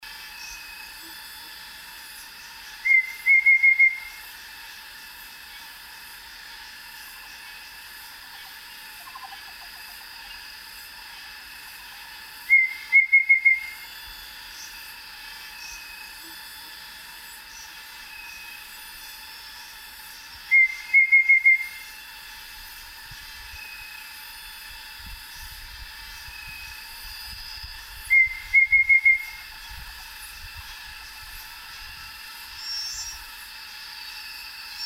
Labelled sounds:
Rufous-capped Babbler (Cyanoderma ruficeps)
- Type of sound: song
- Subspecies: goodsoni
- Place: Jianfengling Nature Reserve, Hainan Island, China
- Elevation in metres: 980
- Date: 2011-05-07 14:28